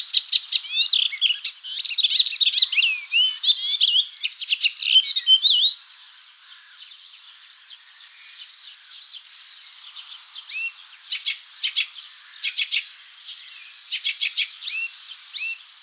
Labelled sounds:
Icterine Warbler (Hippolais icterina)